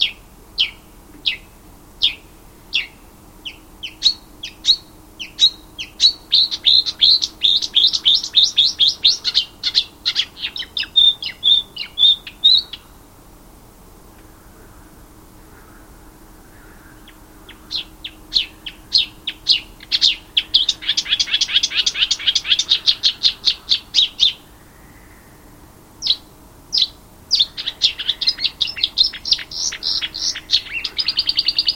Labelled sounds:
Marsh Warbler (Acrocephalus palustris)
- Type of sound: song